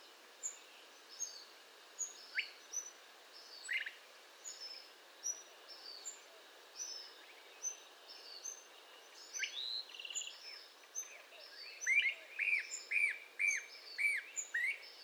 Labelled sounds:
Brown-crested Flycatcher (Myiarchus tyrannulus)